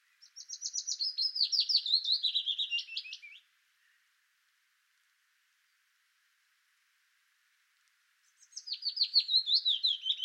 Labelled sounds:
Willow Warbler (Phylloscopus trochilus)
- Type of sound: song
- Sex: male
- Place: Porsanger, Finnmark, Norway
- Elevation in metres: 40
- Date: 2006-05-27 06:00